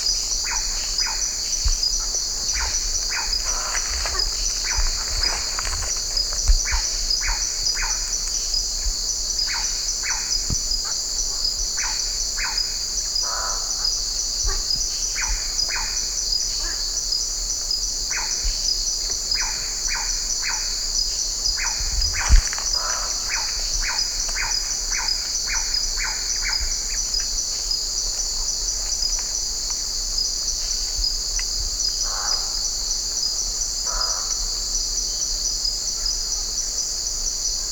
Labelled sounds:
Mees's Nightjar (Caprimulgus meesi)
- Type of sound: song